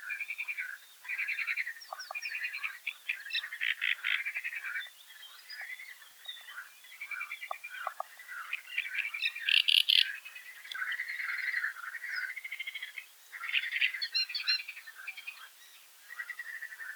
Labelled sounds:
Great Reed Warbler (Acrocephalus arundinaceus)
- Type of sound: song